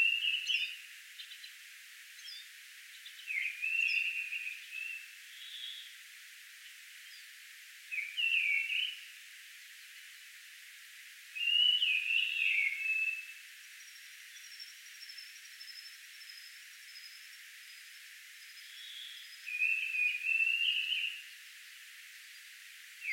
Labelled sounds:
Mistle Thrush (Turdus viscivorus)
- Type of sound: song